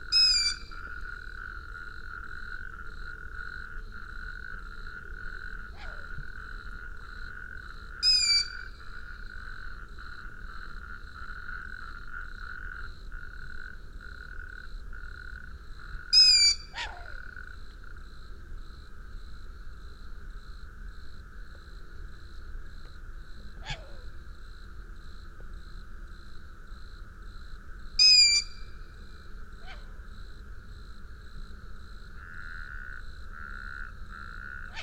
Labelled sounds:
Long-eared Owl (Asio otus)